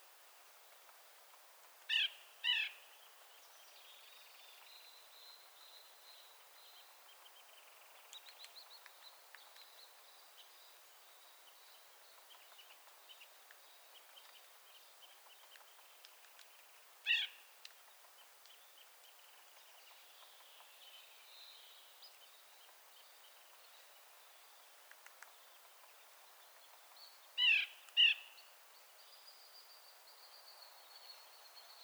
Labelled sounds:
White-breasted Nuthatch (Sitta carolinensis)
- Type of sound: call